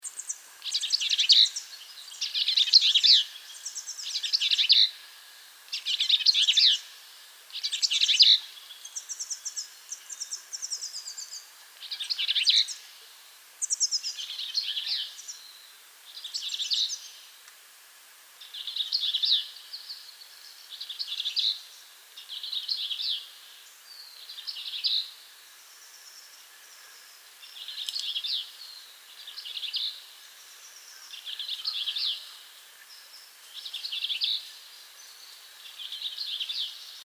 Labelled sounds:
Bell's Vireo (Vireo bellii)
- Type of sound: song
- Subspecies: pusillus
- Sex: male
- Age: adult
- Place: Mike's Sky Rancho, Sierra San Pedro Martir, Baja California, Mexico
- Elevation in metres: 1200
- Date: 2021-05-18 16:32
- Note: singing rapidly low in willows along the stream, the only one I have encountered today